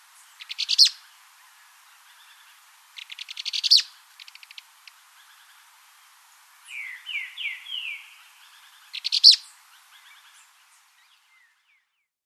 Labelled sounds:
Mouse-colored Tyrannulet (Phaeomyias murina)
- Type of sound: song
- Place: Caraca Monastery, Minas Gerais, Brazil
- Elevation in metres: 1300
- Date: 2016-09-22 09:00
- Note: same ind. as XC335741